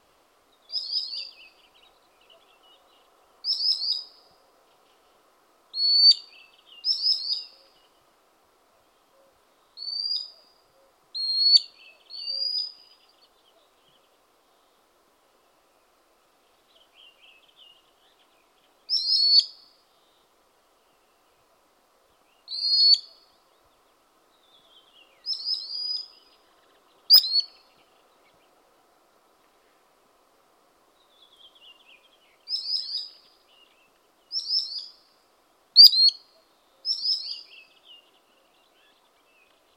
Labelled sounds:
Common Sandpiper (Actitis hypoleucos)
- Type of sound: call, flight call
- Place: Palojoki, Hetta, Finland
- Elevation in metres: 340
- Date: 2012-06-29 05:00